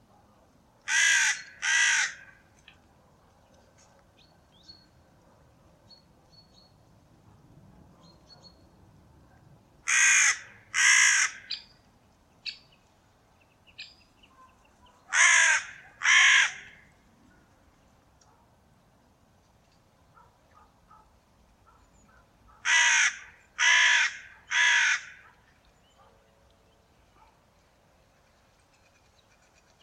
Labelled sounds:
Carrion Crow (Corvus corone)
- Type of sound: call
- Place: Handschuhsheimer Feld, (near Heidelberg), Baden-Württemberg, Germany
- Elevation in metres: 110
- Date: 2023-11-30 10:37